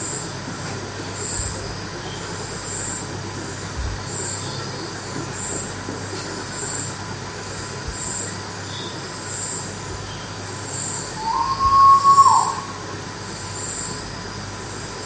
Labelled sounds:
Spot-bellied Eagle-Owl (Bubo nipalensis)
- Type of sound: call